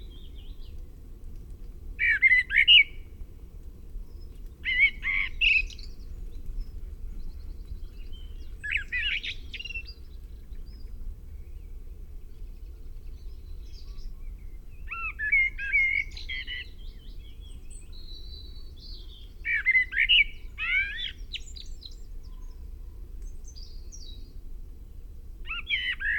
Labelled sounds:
Common Blackbird (Turdus merula)
- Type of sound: song